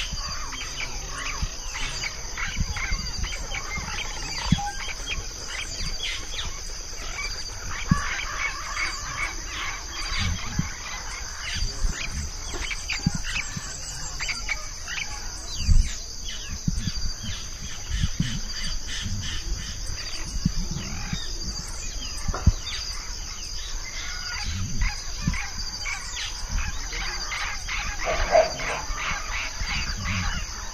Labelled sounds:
Orange-winged Amazon (Amazona amazonica)
- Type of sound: song